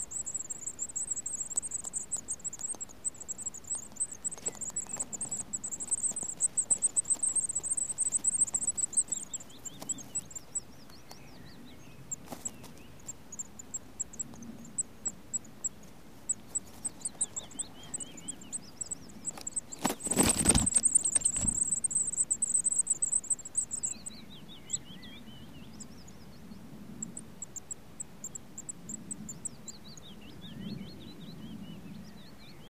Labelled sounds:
European Crested Tit (Lophophanes cristatus)
- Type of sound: begging call